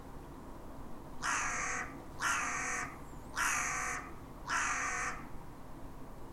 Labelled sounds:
Hooded Crow (Corvus cornix)
- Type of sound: call
- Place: Bangor, North Down, Northern Ireland, United Kingdom
- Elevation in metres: 40
- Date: 2016-02-27 10:30
- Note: A sunny, spring-like morning and this lone Hooded Crow settled in the crown of a Silver Birch (height 15m) in my garden. It sat for a total of about 15 minutes and, on just three occasions, it delivered a three-note caw (NB the three-note caw is NOT this recording). I think that, like other recent Hooded Crows in County Down, Northern Ireland, and, indeed, Carrion Crows that I saw and heard last weekend in Edinburgh, Scotland, birds are uttering the sound to serve as a social call but also, because it is the start of the breeding season, possibly a 'lonely hearts' effort to attract a mate. Because sexes are similar in Hooded Crow, I cannot tell if it is a male or female. Unfortunately I did not get into action quickly enough to record the three-note salvos, although they struck me as being, to all intents, identical to those in this recording [XC194048]. Today's recording is more interesting because it contains the bird's reaction to a pair of Hooded Crows that flew overhead. No sooner had the pair drifted by but 'my' Hooded Crow delivered the longer sequence. The sequence is reasonably distinct from the 'social' triple caw (if I can call the social call that); the most obvious difference being that the notes are slightly more ascending. It was as though the bird was 'messaging' the pair that had just passed. Quite what the message was is a mystery, of course